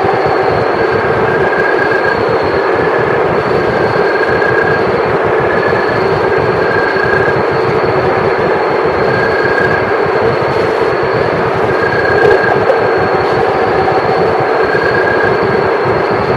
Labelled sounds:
Middle American Screech Owl (Megascops guatemalae)
- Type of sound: song